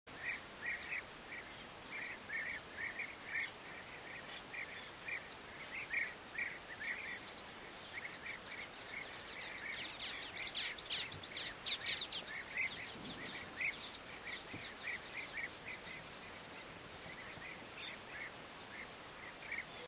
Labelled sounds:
Common Waxbill (Estrilda astrild)
- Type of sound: flight call
- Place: brazo del este, sevilla, andalucía, Spain
- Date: 2015-08-01